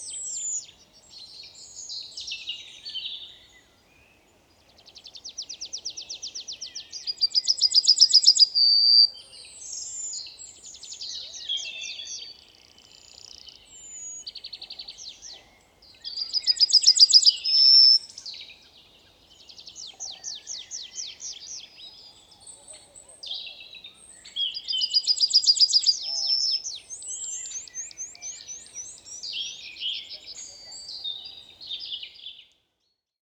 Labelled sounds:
Yellowhammer (Emberiza citrinella)
- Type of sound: song